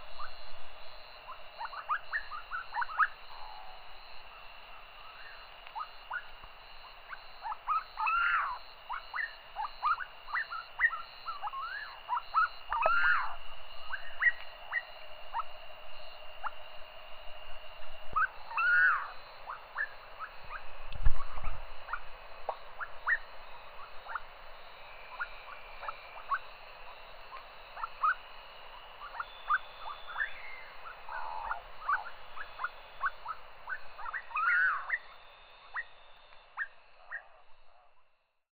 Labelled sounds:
Pauraque (Nyctidromus albicollis)
- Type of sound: call